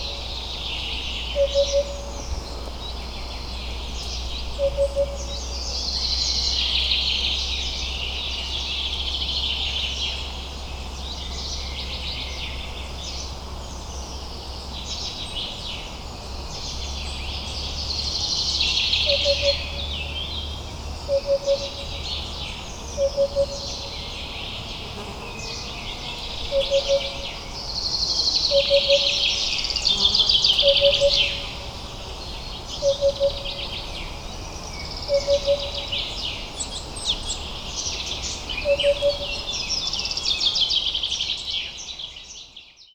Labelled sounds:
Eurasian Hoopoe (Upupa epops)
- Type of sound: song